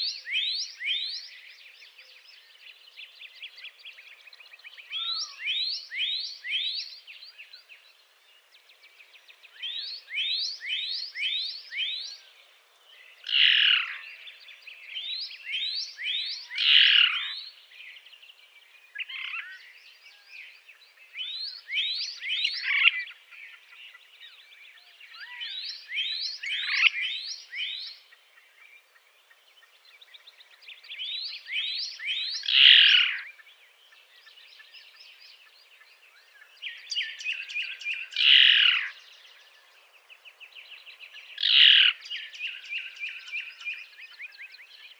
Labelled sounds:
Phainopepla (Phainopepla nitens)
- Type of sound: call